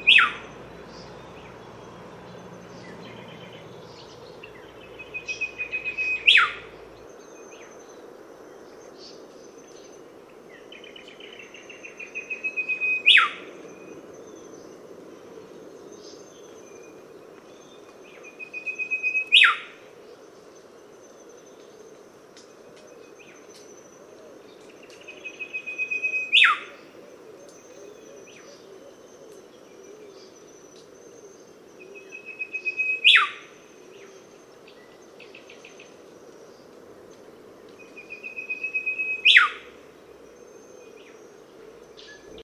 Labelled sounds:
Melanesian Whistler (Pachycephala chlorura)
- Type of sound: song